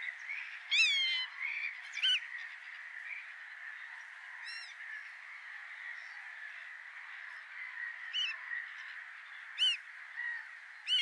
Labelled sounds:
Black-tailed Godwit (Limosa limosa)
- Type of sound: alarm call